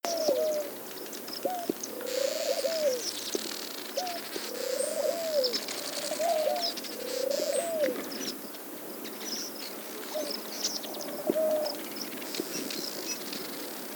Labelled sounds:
African Collared Dove (Streptopelia roseogrisea)
- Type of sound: call, song
- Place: Arta Region; 5.5 km SW Balbala, Ambouli River, Djibouti
- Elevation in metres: 70
- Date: 2014-05-09